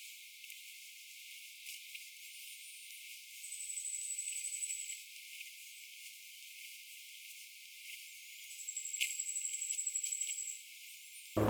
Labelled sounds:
Eurasian Wryneck (Jynx torquilla)
- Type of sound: call